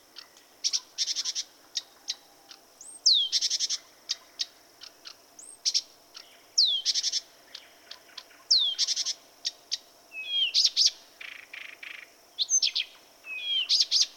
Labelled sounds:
Blyth's Reed Warbler (Acrocephalus dumetorum)